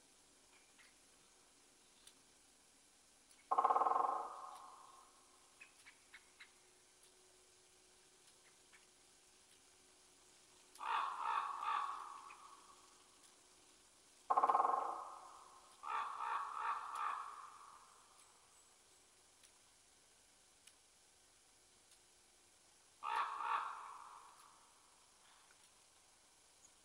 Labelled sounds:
Great Spotted Woodpecker (Dendrocopos major)